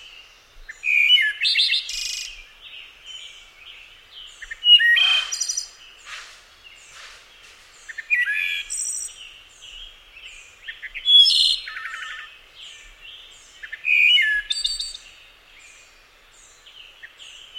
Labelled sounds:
Wood Thrush (Hylocichla mustelina)
- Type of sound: song